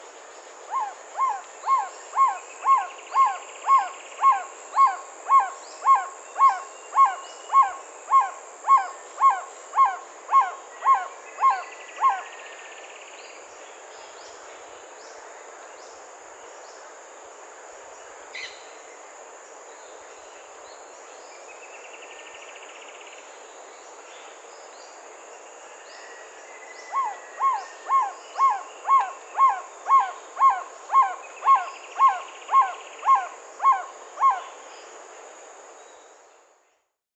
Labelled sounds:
Black-tailed Trogon (Trogon melanurus)
- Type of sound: song